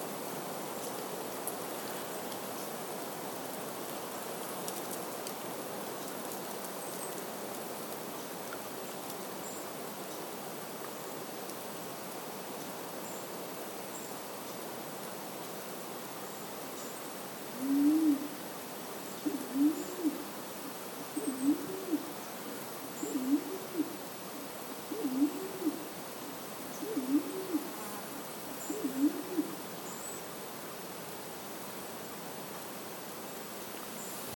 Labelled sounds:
Band-tailed Pigeon (Patagioenas fasciata)
- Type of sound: song